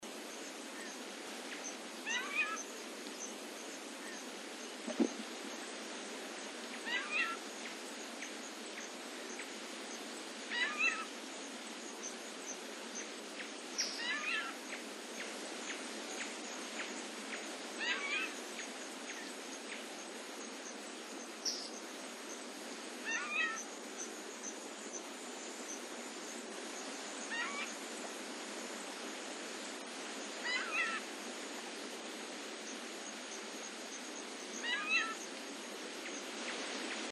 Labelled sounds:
Rufous-bellied Thrush (Turdus rufiventris)
- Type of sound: subsong
- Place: Curaçá, Bahia, Brazil
- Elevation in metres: 340
- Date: 2010-06-13 06:30